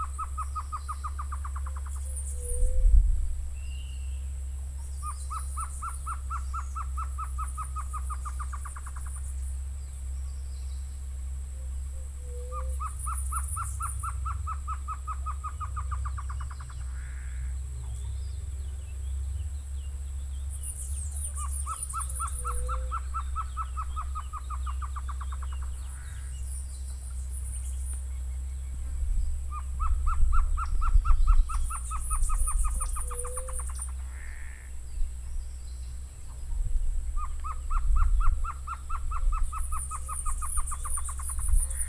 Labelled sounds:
Great Antshrike (Taraba major)
- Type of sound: song